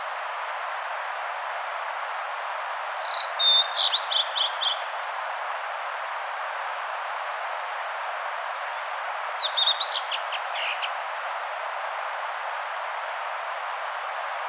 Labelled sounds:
Blue-and-white Flycatcher (Cyanoptila cyanomelana)
- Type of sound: song